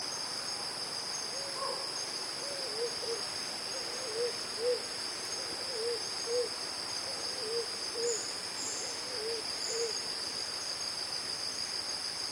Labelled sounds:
Black-naped Fruit Dove (Ptilinopus melanospilus)
- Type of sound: call
- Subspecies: melanauchen
- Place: Lewoleba, Lembata, Nusa Tenggara, Indonesia
- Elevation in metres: 5
- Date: 2009-11-30 06:00
- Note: Schellekens, M, and Trainor, C.R, and G. U. U Duhan. (2011) New and significant bird records for Solor, Adonara, and Lembata (Lomblen) islands, Lesser Sundas. Kukila 15: 31-49